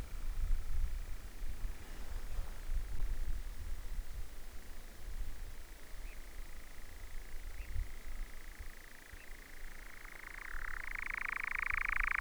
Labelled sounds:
European Nightjar (Caprimulgus europaeus)
- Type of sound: song
- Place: Dorset (near Arne), Dorset, England, United Kingdom
- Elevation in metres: 40
- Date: 2022-06-25 20:10